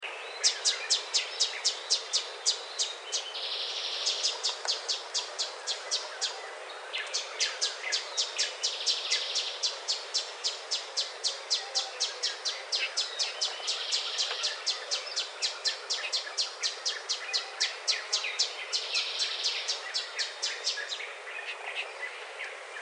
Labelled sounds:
Eastern Double-collared Sunbird (Cinnyris mediocris)
- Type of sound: call
- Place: Gatwamba Forest, Kenya
- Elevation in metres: 2300
- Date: 2015-11-02 12:00